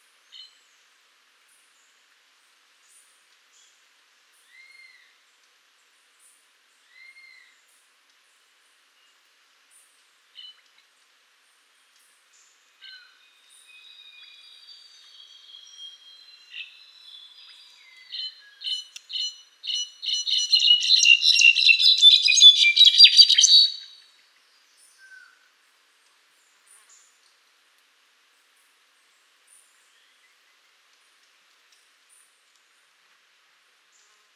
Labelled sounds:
Brown-backed Solitaire (Myadestes occidentalis)
- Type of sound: song